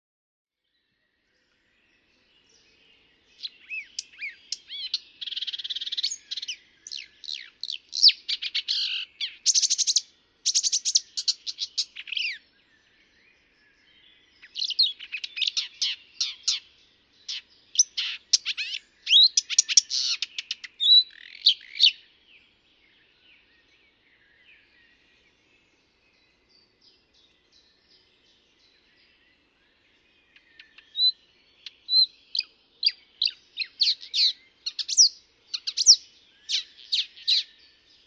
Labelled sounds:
Marsh Warbler (Acrocephalus palustris)
- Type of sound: song
- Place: Bjuv, Skåne County, Sweden
- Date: 2013-06-05 06:30